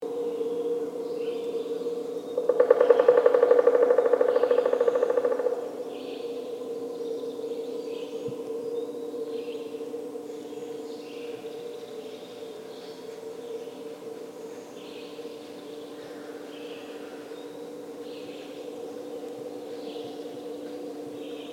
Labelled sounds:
Pileated Woodpecker (Dryocopus pileatus)
- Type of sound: drumming
- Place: Forestville/Mystery Cave State Park, Fillmore County, Minnesota, United States
- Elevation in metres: 380
- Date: 2015-05-09 06:30